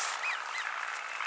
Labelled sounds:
American Wigeon (Mareca americana)
- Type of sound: call
- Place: Paredones, Ahome, Sinaloa, Mexico
- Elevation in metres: 0
- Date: 2020-01-12 07:30